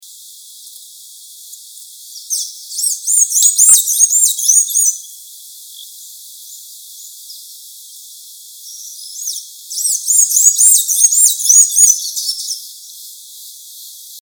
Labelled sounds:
Blue-grey Tanager (Thraupis episcopus)
- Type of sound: song
- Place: Finca San Jorge, Morelia/Caquetá, Colombia
- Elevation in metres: 240
- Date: 2020-04-12 07:00